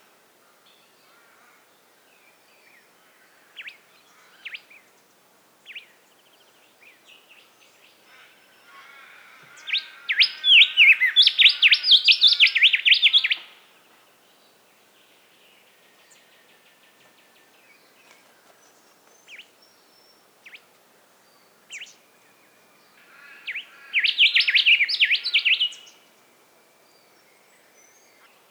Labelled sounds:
Rufous Whistler (Pachycephala rufiventris)
- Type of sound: song